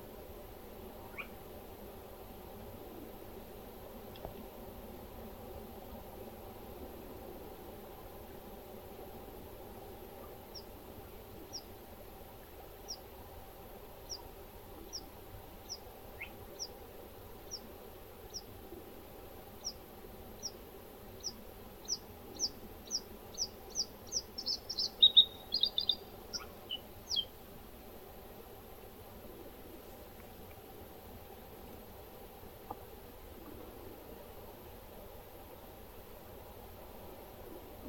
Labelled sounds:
Bluethroat (Luscinia svecica)
- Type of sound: song